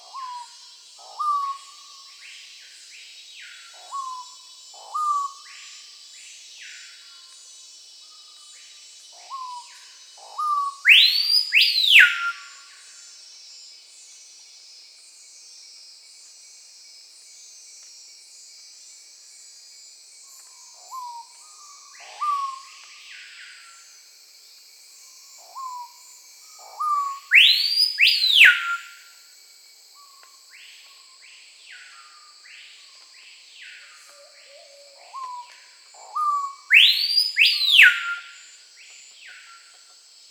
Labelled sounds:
Screaming Piha (Lipaugus vociferans)
- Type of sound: song